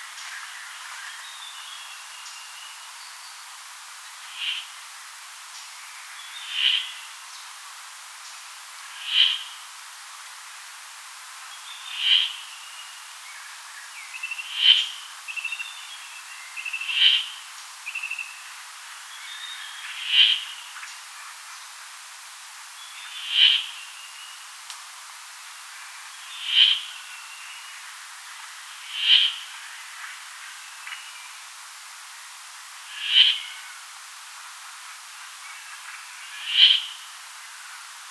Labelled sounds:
Dark Batis (Batis crypta)
- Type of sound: song